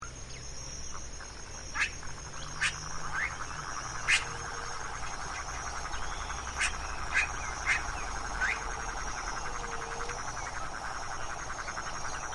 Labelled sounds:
Greater Ani (Crotophaga major)
- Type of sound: chorus
- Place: Reserva Ecológica de Guapi Açu (REGUA), RJ, Brazil
- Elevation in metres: 30
- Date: 2011-11-15 09:37
- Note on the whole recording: One sample of extended bleating chorus - group of about 4 birds repeated this several times while I was there. Birds were perched in a thicket of shrubs next to the pond